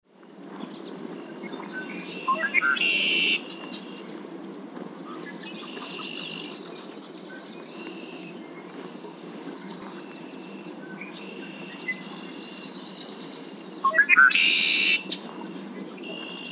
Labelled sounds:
Red-winged Blackbird (Agelaius phoeniceus)
- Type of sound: call, song
- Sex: male
- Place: Marais Léon-Provancher, Portneuf, Québec, Canada
- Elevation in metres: 10
- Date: 2017-05-20 07:39
- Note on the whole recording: Several males vocalizing. Habitat: marsh, shrubland